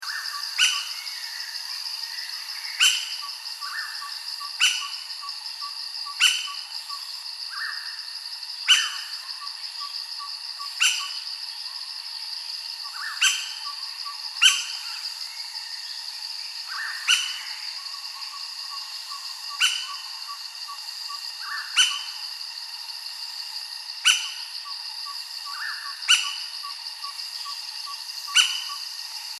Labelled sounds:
Laced Woodpecker (Picus vittatus)
- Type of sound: song
- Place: Cat Tien National Park, Cochinchina, Vietnam